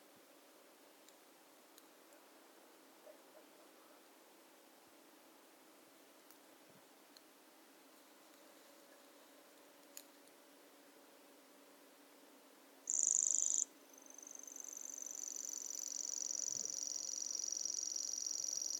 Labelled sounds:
Common Grasshopper Warbler (Locustella naevia)
- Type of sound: song
- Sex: male
- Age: adult
- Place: Nowy Sącz, Nowy Sącz, Małopolskie, Poland
- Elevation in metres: 280
- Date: 2022-05-30 19:00